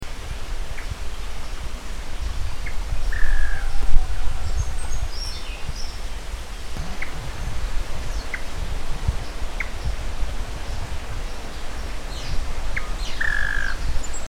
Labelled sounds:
Slaty-headed Tody-Flycatcher (Poecilotriccus sylvia)
- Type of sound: call, song, calls and song
- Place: Along road between Puerto Boyaca and Medellin, above the Rio Cocona, Colombia
- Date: 2008-02-06 11:25